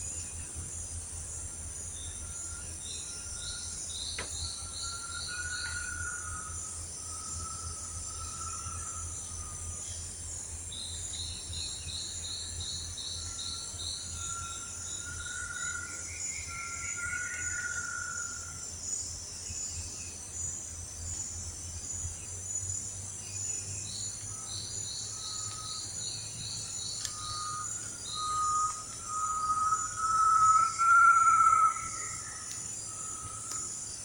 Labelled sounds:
Great Tinamou (Tinamus major)
- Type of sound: song